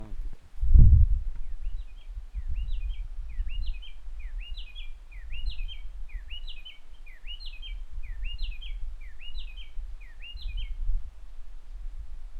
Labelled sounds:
Grey-breasted Wood Wren (Henicorhina leucophrys)
- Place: Villamaría, Caldas, Colombia
- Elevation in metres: 2500
- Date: 2021-02-26 08:30